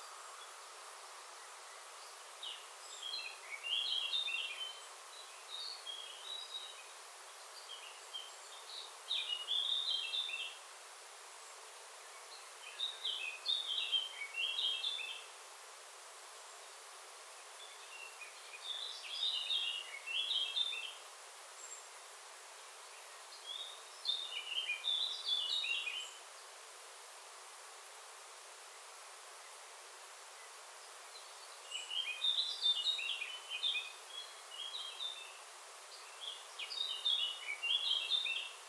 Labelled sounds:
Eurasian Blackcap (Sylvia atricapilla)
- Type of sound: song